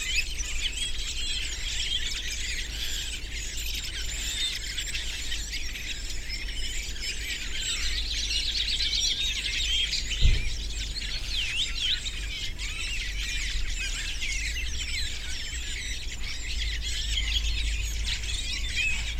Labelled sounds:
Redwing (Turdus iliacus)
- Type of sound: call